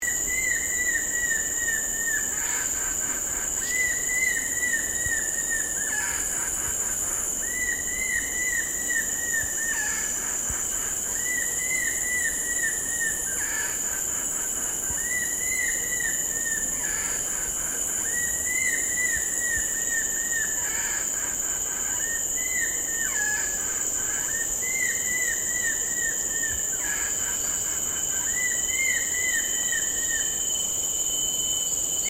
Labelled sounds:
Stork-billed Kingfisher (Pelargopsis capensis)
- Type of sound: song
- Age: adult
- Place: Rifle Range Link, CCNR, Singapore
- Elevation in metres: 60
- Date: 2020-02-09 10:00